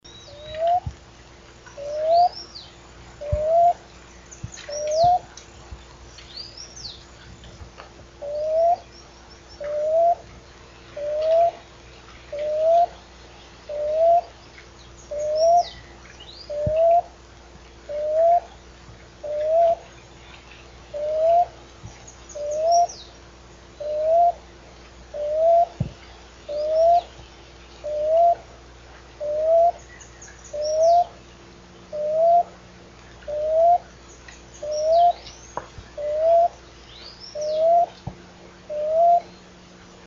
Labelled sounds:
Common Ground Dove (Columbina passerina)
- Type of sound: song
- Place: Icapuí, Ceará State, Brazil
- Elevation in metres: 30
- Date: 2005-03-22 08:00